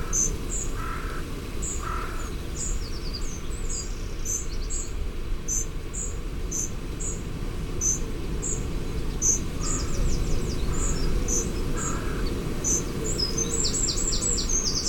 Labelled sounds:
Spotted Flycatcher (Muscicapa striata)